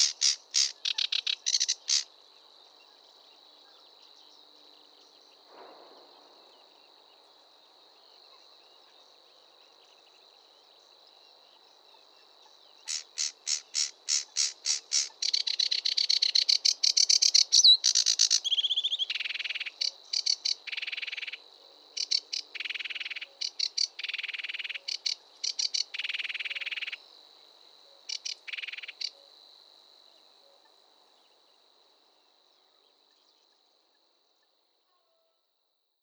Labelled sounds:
Sedge Warbler (Acrocephalus schoenobaenus)
- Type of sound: song